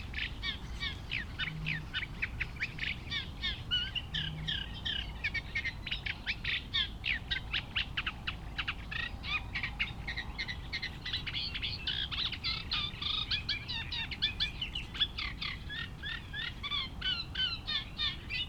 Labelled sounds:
Eurasian Reed Warbler (Acrocephalus scirpaceus)
- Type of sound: song